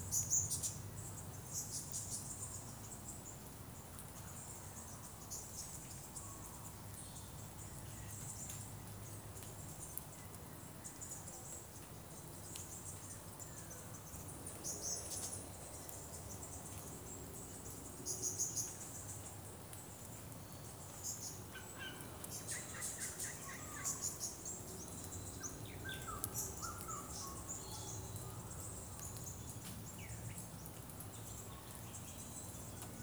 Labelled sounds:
Brown Thornbill (Acanthiza pusilla)